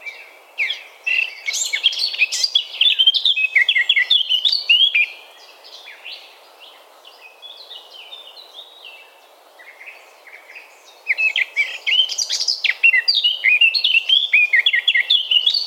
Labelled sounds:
Eurasian Blackcap (Sylvia atricapilla)
- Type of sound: song